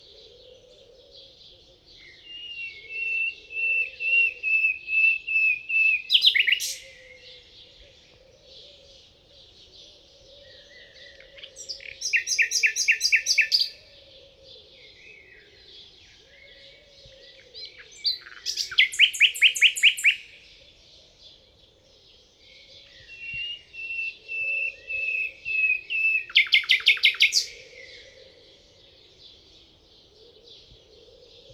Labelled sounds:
Common Nightingale (Luscinia megarhynchos)
- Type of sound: song
- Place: Kreisfreie Stadt Speyer (near Speyer), Karlsruhe, Rheinland-Pfalz, Germany
- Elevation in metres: 100
- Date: 2022-05-08 06:35